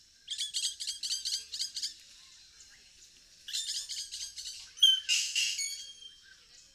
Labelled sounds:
Mexican Cacique (Cassiculus melanicterus)
- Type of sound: call
- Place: Ventanilla, Mazunte, Santa María Tonameca, Oaxaca, Mexico
- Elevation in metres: 60
- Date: 2021-01-09 07:30